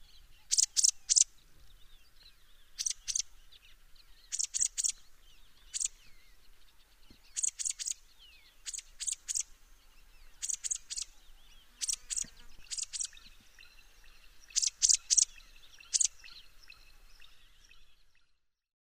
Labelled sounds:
Red-pate Cisticola (Cisticola ruficeps)